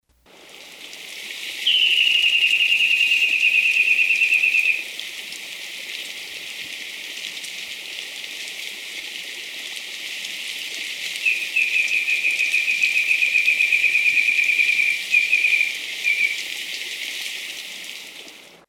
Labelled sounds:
Equatorial Antpitta (Grallaria saturata)
- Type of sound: alarm call
- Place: Pichincha: Yanacocha, Volcán Pichincha, Ecuador
- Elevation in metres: 3500